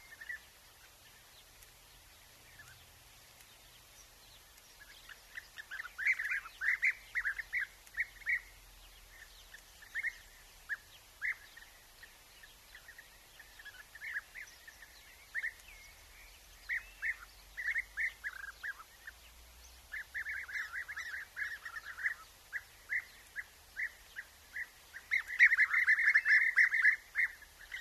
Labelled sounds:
European Bee-eater (Merops apiaster)